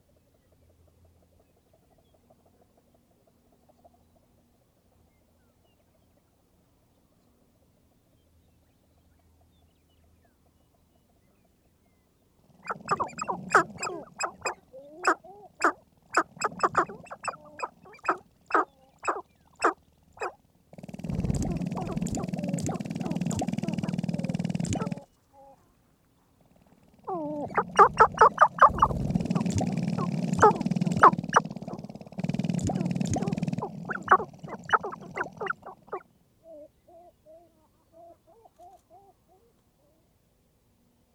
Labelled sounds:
Sharp-tailed Grouse (Tympanuchus phasianellus)
- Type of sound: song